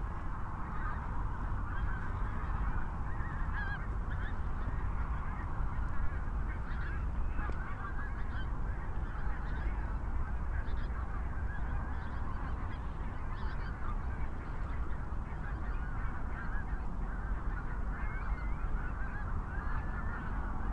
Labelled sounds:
Pink-footed Goose (Anser brachyrhynchus)